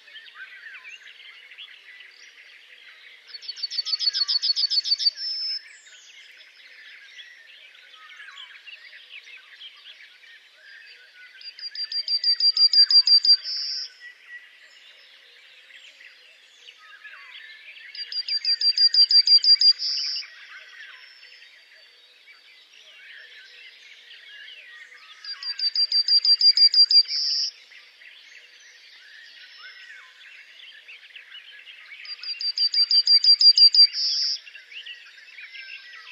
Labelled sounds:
Yellowhammer (Emberiza citrinella)
- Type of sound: song